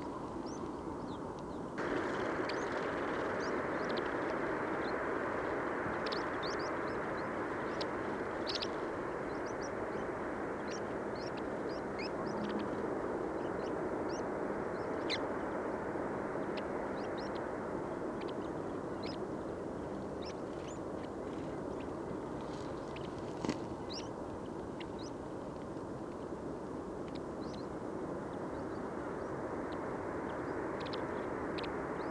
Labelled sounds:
Lapland Longspur (Calcarius lapponicus)
- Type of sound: flight call